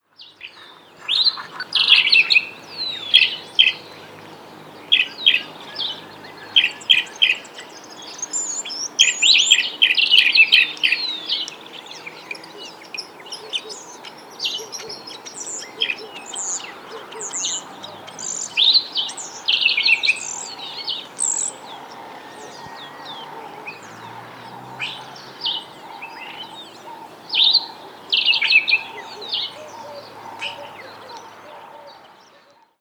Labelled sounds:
Bar-throated Apalis (Apalis thoracica)
- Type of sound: call
- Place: Heidelberg (near Still Bay), South Cape DC, Western Cape, South Africa
- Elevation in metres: 10
- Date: 2018-03-20 07:00
- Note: Slightly different call to birds found around Klerksdorp